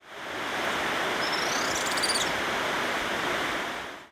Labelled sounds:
White-banded Tyrannulet (Mecocerculus stictopterus)
- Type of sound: song
- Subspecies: stictopterus
- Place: Guango Lodge, Napo, Ecuador
- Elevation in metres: 2700
- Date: 2019-01-18 13:32